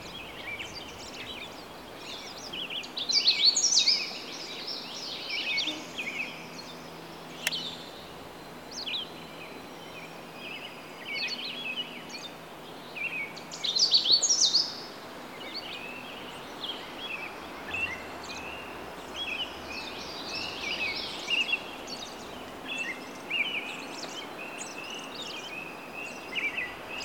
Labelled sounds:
Canada Warbler (Cardellina canadensis)
- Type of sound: song